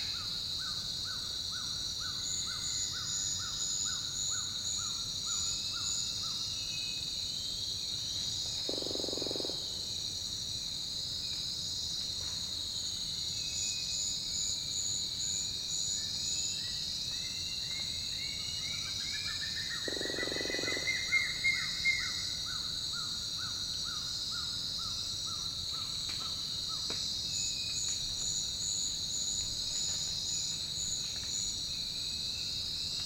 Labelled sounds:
Scaly-breasted Woodpecker (Celeus grammicus)
- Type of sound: song